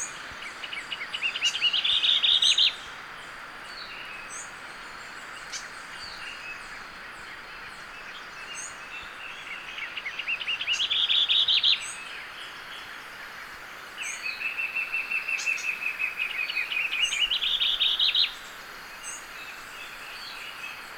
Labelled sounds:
Two-banded Warbler (Myiothlypis bivittata)
- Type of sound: song
- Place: Cock-of-the-Rock Lodge, San Pedro, Pilcopata Road, Dpto. Cusco, Peru
- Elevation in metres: 1400
- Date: 2012-10-21 05:17